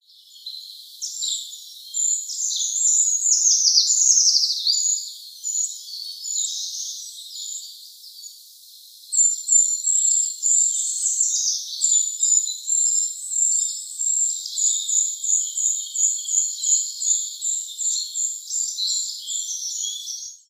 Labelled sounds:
Eurasian Treecreeper (Certhia familiaris)
- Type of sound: call, song
- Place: Riesewohld, Dithmarschen, Schleswig-Holstein, Germany
- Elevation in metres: 30
- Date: 2011-03-25